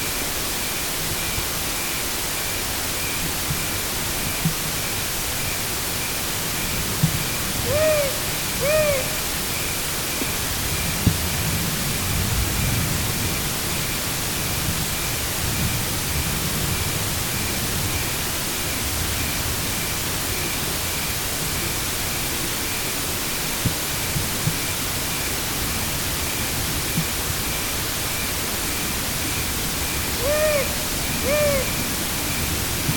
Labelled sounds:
Flammulated Owl (Psiloscops flammeolus)
- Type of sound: alarm call
- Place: Angeles Crest Highway mile 60.7, San Gabriel Mountains, Los Angeles County, California, United States
- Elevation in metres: 2100
- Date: 2018-07-25 21:39
- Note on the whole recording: Flammulated owl alarm calls heard in response to playback of spotted owl vocalizations. Recorded on a north-facing slope with white fir, sugar pine, Jeffrey pine, and montane chaparral. Equipment: Sony PCM-M10 recorder, Sennheiser ME62 microphone, and a Telinga 22 inch parabolic dish hand-held. Edits to the file: trimmed and normalized to -3 dB